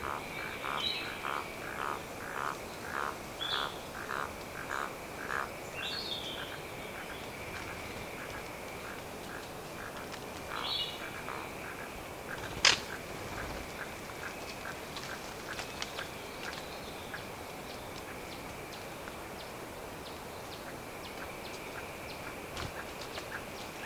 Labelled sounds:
White-throated Toucanet (Aulacorhynchus albivitta)